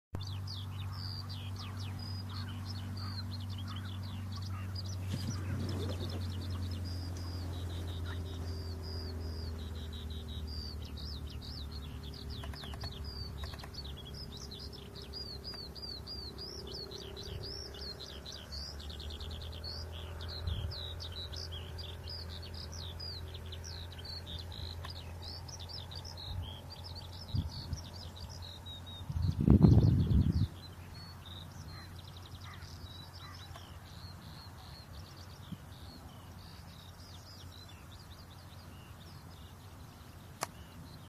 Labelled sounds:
Eurasian Skylark (Alauda arvensis)
- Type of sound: flight call, song
- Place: Alessandria (near Litta Parodi), Alessandria, Piedmont, Italy
- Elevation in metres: 110
- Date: 2013-04-07 10:00